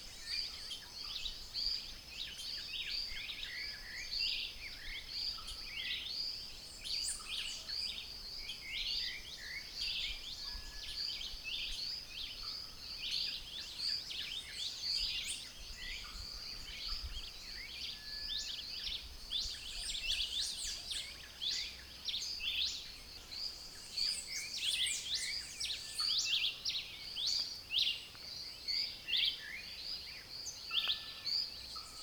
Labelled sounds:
Grey Pileated Finch (Coryphospingus pileatus)
- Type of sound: song